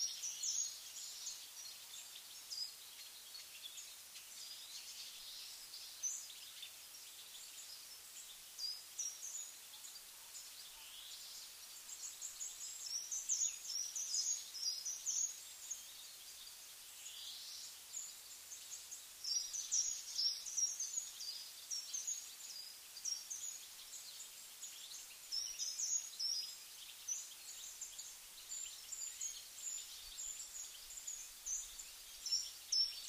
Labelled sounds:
Short-toed Treecreeper (Certhia brachydactyla)